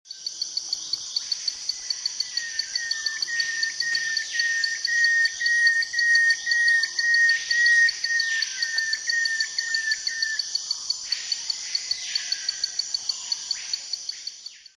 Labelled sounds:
Black-throated Antshrike (Frederickena viridis)
- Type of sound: song
- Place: crique Limonade amont, Saül, French Guiana
- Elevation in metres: 210
- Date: 2007-12-10 08:00